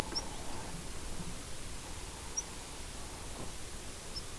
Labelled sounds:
Tree Pipit (Anthus trivialis)
- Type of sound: flight call
- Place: Philippeville, Namur, Wallonie, Belgium
- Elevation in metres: 280
- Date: 2020-09-09 10:40
- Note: "Tsit" call. Telinga pro 5 + Mixpre 3 + 20dB. HP Filter 1000Hz, -6dB